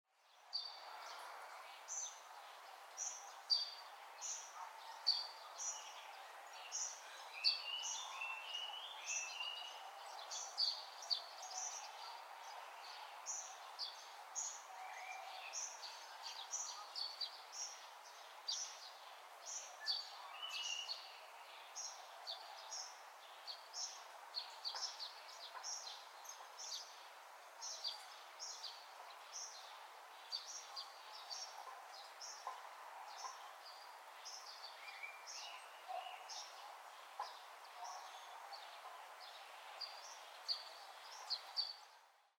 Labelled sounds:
Arctic Warbler (Phylloscopus borealis)
- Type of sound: call
- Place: Tianlin Community, Shanghai, China
- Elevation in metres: 10
- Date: 2021-05-19 07:30